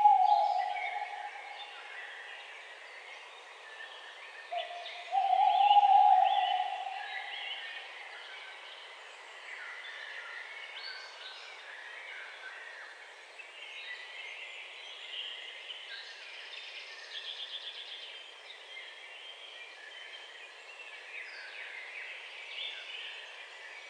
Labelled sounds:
Tawny Owl (Strix aluco)
- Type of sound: song